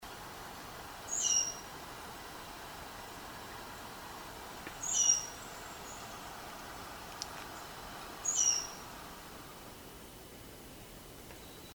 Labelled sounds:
Cundinamarca Antpitta (Grallaria kaestneri)
- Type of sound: song
- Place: Farallones de Medina (Cundinamarca), Colombia
- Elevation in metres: 1900
- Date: 2011-02-06 08:00